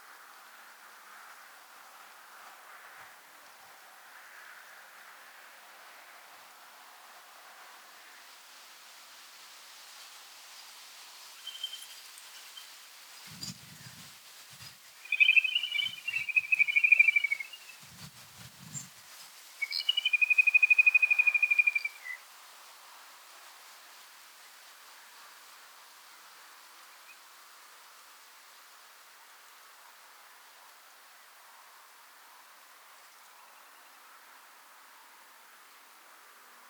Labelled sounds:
Little Grebe (Tachybaptus ruficollis)
- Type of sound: song